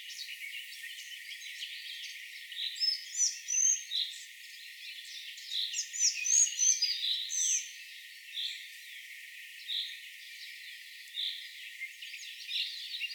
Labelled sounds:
Collared Flycatcher (Ficedula albicollis)